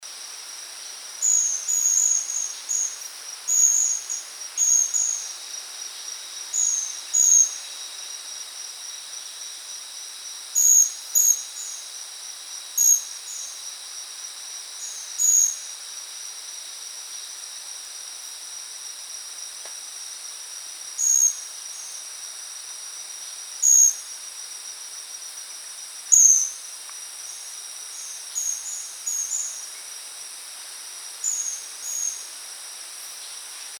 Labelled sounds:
New Georgia Dwarf Kingfisher (Ceyx collectoris)
- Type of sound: call
- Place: Kolombangara, Hambere-Camp Prof route 450-600m, New Georgia Group, Western Province, Solomon Islands
- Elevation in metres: 600
- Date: 2015-09-05 13:22